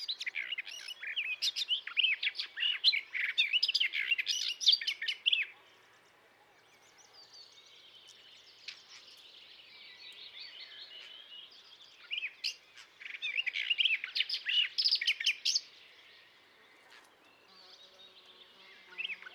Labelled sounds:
Barred Warbler (Curruca nisoria)
- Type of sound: song